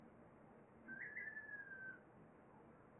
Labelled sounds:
Western Barn Owl (Tyto alba)
- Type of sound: flight call
- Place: Bañugues, Spain
- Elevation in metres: 40
- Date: 2021-03-16 02:32